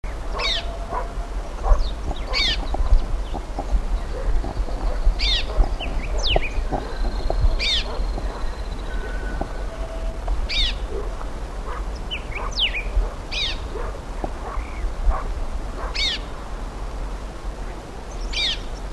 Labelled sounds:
Rufous-bellied Mountain Tanager (Pseudosaltator rufiventris)
- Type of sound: call
- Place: Sierra Santa Victoria, Argentina
- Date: 1997-09-28